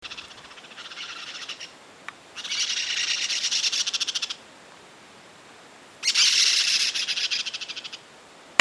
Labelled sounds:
Yellow-chevroned Parakeet (Brotogeris chiriri)
- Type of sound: song
- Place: Porto Estrela, Mato Grosso, Brazil
- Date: 2017-07-20 08:00